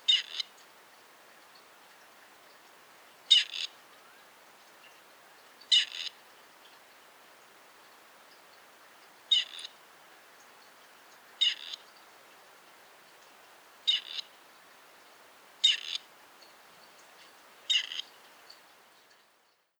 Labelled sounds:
Grey Partridge (Perdix perdix)
- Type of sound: song